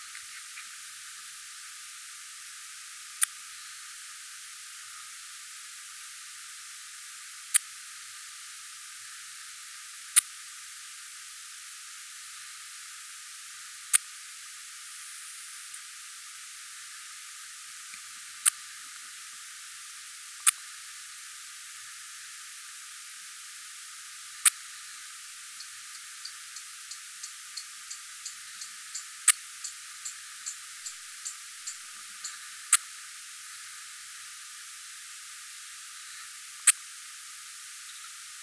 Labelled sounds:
Eupholidoptera krueperi
- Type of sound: calling song
- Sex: male
- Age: adult
- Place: Antalya, Kale (ca. 100 km sw Antalya) (29° 59' E, 36° 15' N), elev. 100 m, coll. K.-G. Heller, location: loc_HEL00010, Turkey
- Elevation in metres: 100
- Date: 2000-06-12
- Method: studio recording
- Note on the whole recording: original filename: EUKR0002.wav, oder CH5378; im Hintergrund E. smyrnensis Hisarönü + Poec. pulcher/sanctipauli